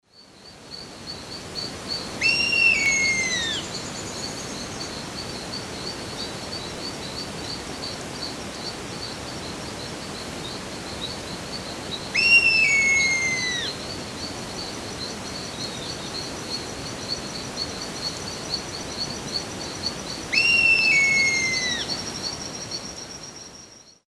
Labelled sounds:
Grey-lined Hawk (Buteo nitidus)
- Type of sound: call
- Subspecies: nitidus
- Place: Guayas: Cerro Blanco, Ecuador
- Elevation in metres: 300
- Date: 1998-12-10 11:50